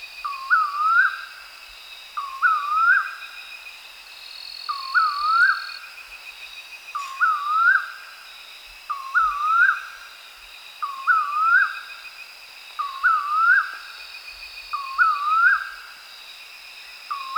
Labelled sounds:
Silky-tailed Nightjar (Antrostomus sericocaudatus)
- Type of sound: song